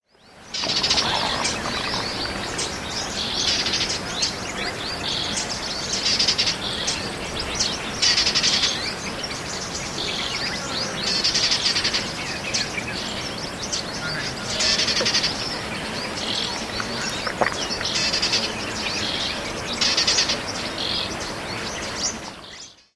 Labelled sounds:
Lesser Whitethroat (Curruca curruca)
- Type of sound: call
- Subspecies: halimodendri
- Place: Al Batinah North Governorate, Oman
- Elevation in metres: 480
- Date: 2014-10-26 8:28